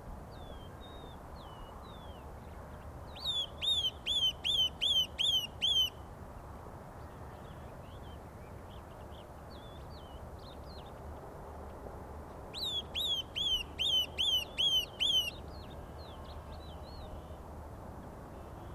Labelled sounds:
Arabian Babbler (Argya squamiceps)
- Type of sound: call